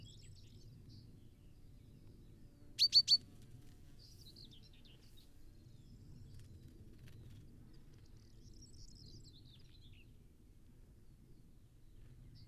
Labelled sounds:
Common Chaffinch (Fringilla coelebs)
- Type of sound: call
- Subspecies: coelebs
- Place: Ryedale District, (near Helperthorpe), North Yorkshire, England, United Kingdom
- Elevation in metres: 90
- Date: 2019-04-30 06:48